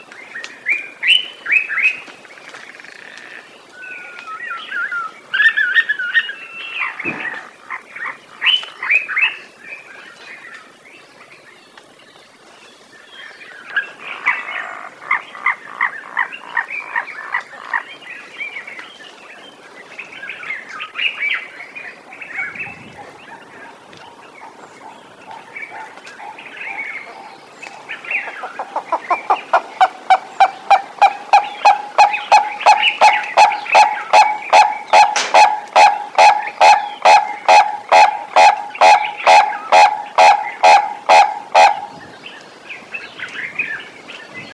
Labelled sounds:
Purple-crested Turaco (Gallirex porphyreolophus)
- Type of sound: song